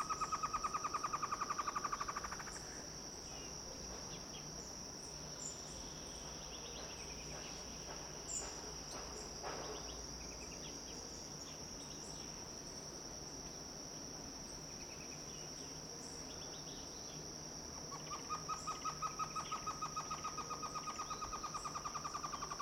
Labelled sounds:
Great Antshrike (Taraba major)
- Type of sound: song